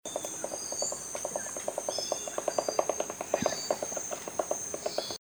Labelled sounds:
Stripe-cheeked Woodpecker (Piculus callopterus)
- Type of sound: drumming
- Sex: male
- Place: Altos del Torreón, Altos de Cerro Azul, Panama
- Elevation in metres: 800
- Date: 2013-05-11 12:00
- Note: Male enlarging nesting chamber by pecking at roof